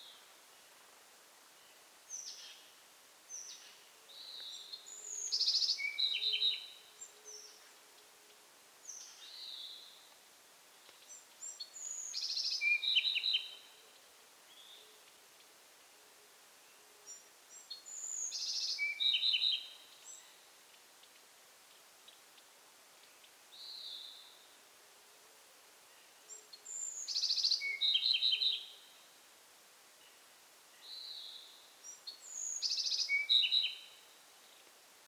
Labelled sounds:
Bewick's Wren (Thryomanes bewickii)
- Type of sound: song